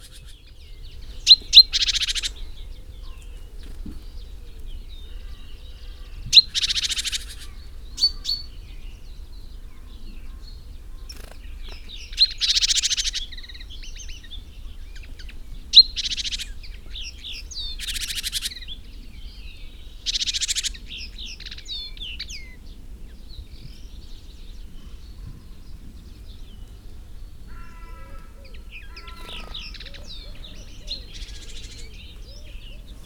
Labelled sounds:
Great Tit (Parus major)
- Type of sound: call
- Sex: male
- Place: Ryedale (near West Lutton), North Yorkshire, England, United Kingdom
- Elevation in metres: 100
- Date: 2012-03-22 06:28
- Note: Great tit soundscape ... not filtered ... parabolic